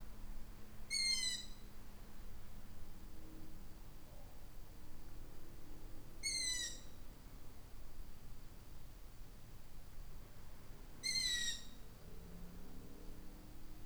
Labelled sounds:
Long-eared Owl (Asio otus)
- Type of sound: begging call
- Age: juvenile
- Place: Quinta da Vinagreira, Angra do Heroísmo, Açores, Portugal
- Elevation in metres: 130
- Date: 2023-07-21 23:56